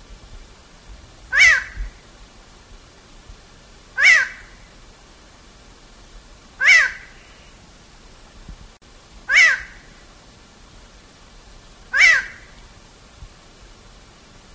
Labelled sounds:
Hooded Tinamou (Nothocercus nigrocapillus)
- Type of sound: song